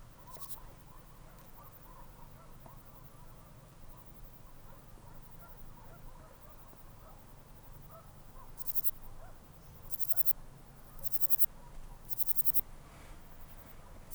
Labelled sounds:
Platycleis intermedia
- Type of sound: calling song